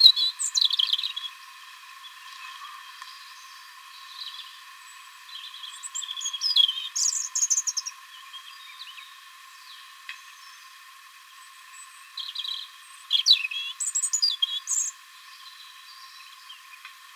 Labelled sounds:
European Robin (Erithacus rubecula)
- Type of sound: song